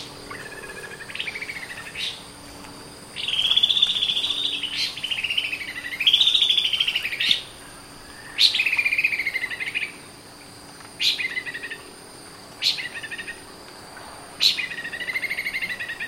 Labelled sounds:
Abbott's Babbler (Malacocincla abbotti)
- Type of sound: call
- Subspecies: olivacea
- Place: Clearwater Sanctuary, Ipoh, Kinta, Perak, Malaysia
- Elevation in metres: 30
- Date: 2013-08-31 15:30
- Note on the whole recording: Two birds moving through the understory